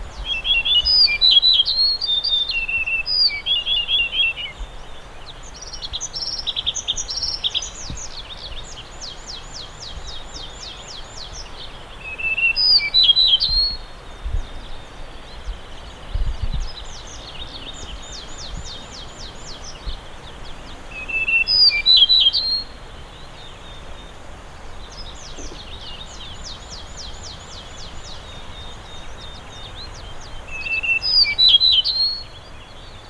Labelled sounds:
Yellow-breasted Bunting (Emberiza aureola)